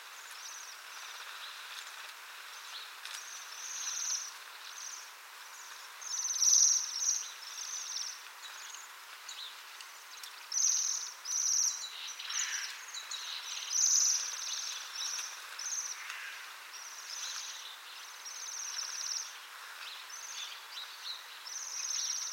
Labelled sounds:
Bohemian Waxwing (Bombycilla garrulus)